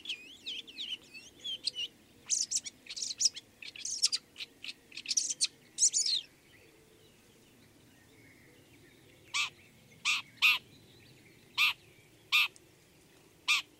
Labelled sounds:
Red-backed Shrike (Lanius collurio)